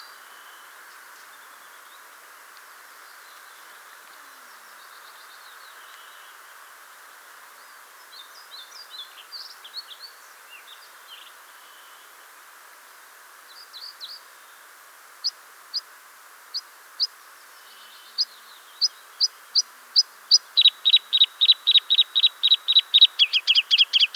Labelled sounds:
Bluethroat (Luscinia svecica)
- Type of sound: song